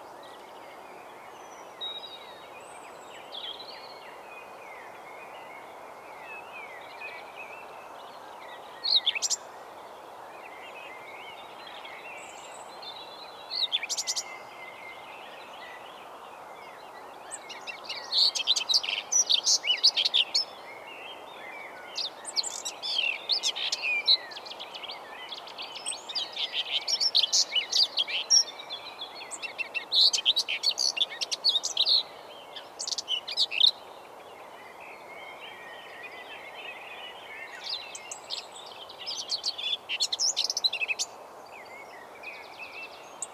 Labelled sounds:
Common Whitethroat (Curruca communis)